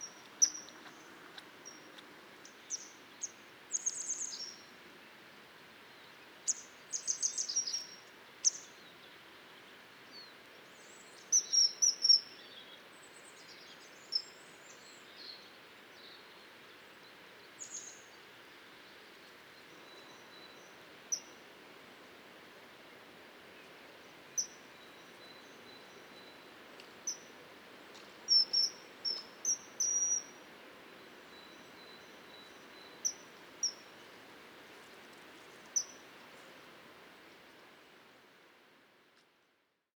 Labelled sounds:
Common Kingfisher (Alcedo atthis)